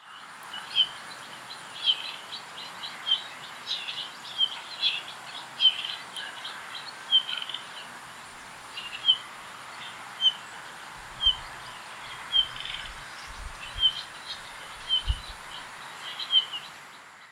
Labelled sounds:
Yellow-rumped Flycatcher (Ficedula zanthopygia)
- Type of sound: call
- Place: Don Nokhoum, Vientiane Prefecture, Laos
- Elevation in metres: 170
- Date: 2024-05-02 07:15